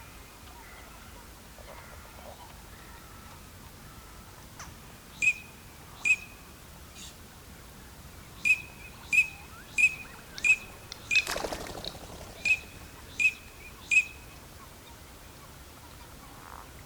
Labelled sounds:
Eurasian Teal (Anas crecca)
- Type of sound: flight call